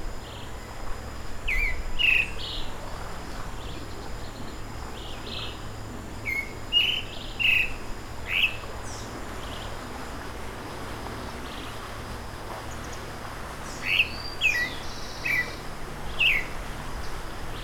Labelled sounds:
Creamy-bellied Thrush (Turdus amaurochalinus)
- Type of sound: song